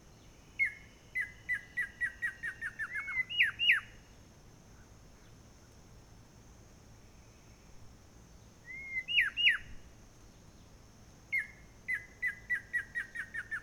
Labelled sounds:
White-lined Antbird (Myrmoborus lophotes)
- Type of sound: ? song